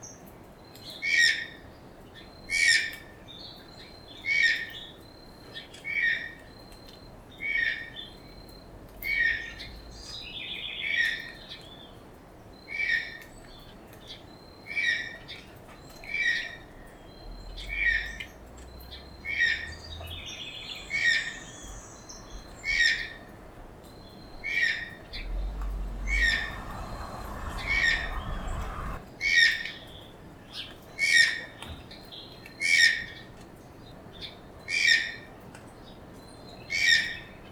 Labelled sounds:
Channel-billed Toucan (Ramphastos vitellinus)
- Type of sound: song